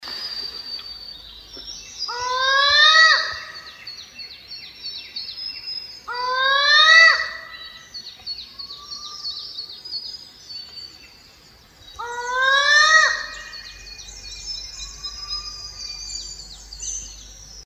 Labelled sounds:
Satyr Tragopan (Tragopan satyra)
- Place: Sengor, Bhutan
- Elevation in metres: 3000
- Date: 2021-03-24 10:00